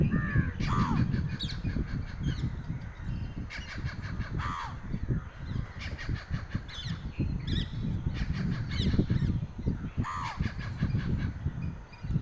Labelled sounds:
Stork-billed Kingfisher (Pelargopsis capensis)
- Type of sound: alarm call
- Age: adult
- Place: Sri Jayawardanapura Kotte (near Colombo), Colombo, Western Province, Sri Lanka
- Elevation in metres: 10
- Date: 2020-02-23 07:00
- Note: alarm calling at two House Crows